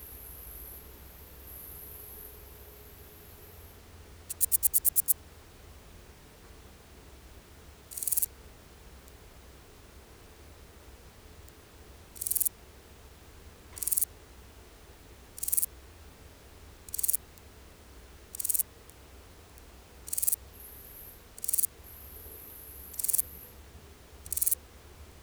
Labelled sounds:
Sardinian Straw Grasshopper (Euchorthippus sardous)
- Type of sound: calling song